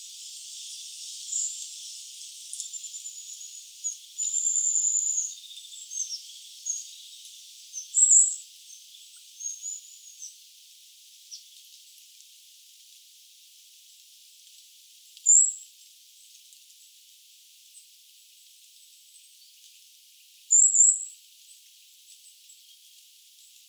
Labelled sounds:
Goldcrest (Regulus regulus)
- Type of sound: call